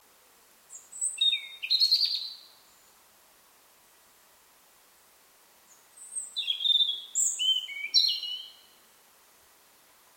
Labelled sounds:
European Robin (Erithacus rubecula)
- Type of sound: song
- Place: Quinçay, Vienne, Poitou-Charentes, France
- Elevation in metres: 140
- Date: 2010-06-13 20:00
- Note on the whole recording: Singing in the rain